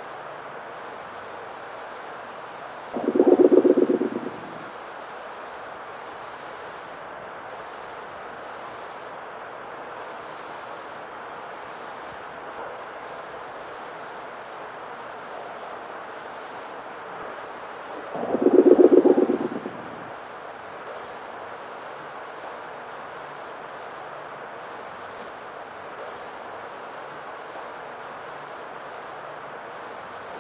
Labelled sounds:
Tawny-browed Owl (Pulsatrix koeniswaldiana)
- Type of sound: song